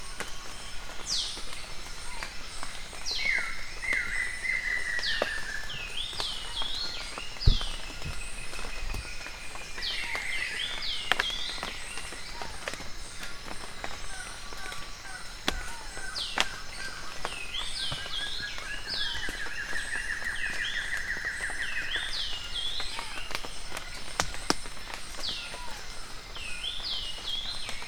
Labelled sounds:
White-winged Shrike-Tanager (Lanio versicolor)
- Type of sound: song
- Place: CICRA, Madre de Dios, PE, Peru
- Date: 2006-08-18 05:55